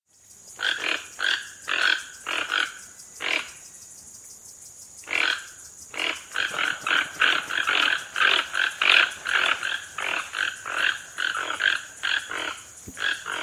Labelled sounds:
Toco Toucan (Ramphastos toco)
- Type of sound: call
- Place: Eldorado, Mato Grosso do Sul state, Brazil
- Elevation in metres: 340
- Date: 2011-12-18 09:25